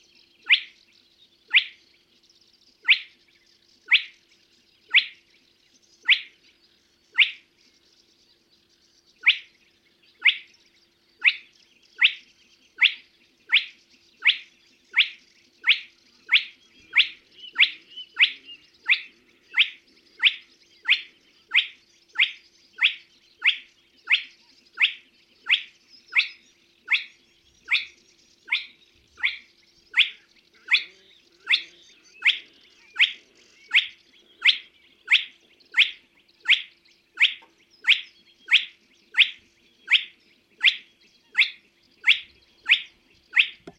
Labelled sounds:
Spotted Crake (Porzana porzana)
- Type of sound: song